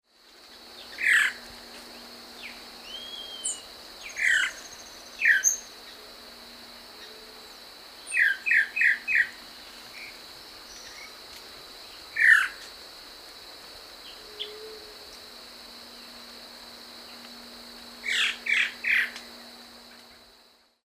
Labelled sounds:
Great Antshrike (Taraba major)
- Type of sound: call
- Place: Montividiu, Montividiu, Goiás, Brazil
- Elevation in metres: 850
- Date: 2014-08-02 09:30